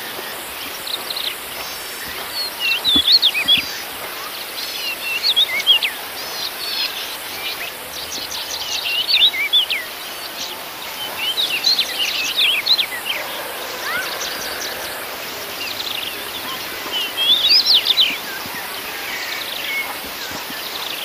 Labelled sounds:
Jerdon's Bush Chat (Saxicola jerdoni)
- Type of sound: song